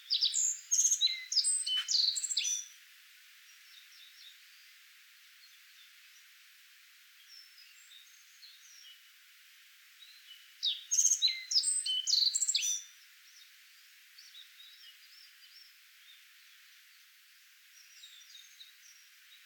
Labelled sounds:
Black-faced Bunting (Emberiza spodocephala)
- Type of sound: song